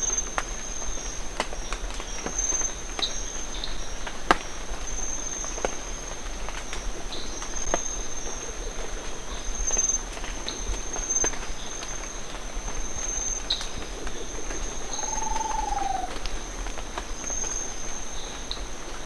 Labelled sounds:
Choco Screech Owl (Megascops centralis)
- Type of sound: song